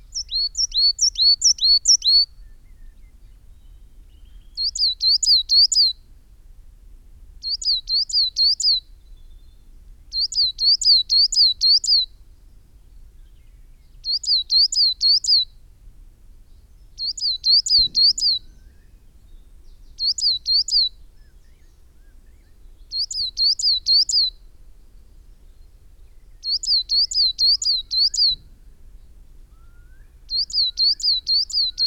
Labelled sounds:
Coal Tit (Periparus ater)
- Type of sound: song